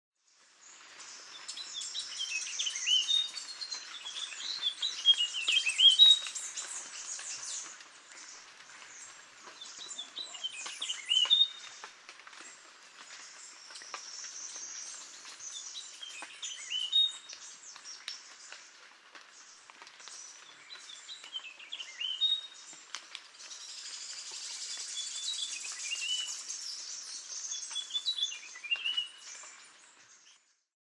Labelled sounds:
Russet-crowned Warbler (Myiothlypis coronata)
- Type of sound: song
- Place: Piedra del Amor, Huila, Colombia
- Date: 2021-11-16 06:30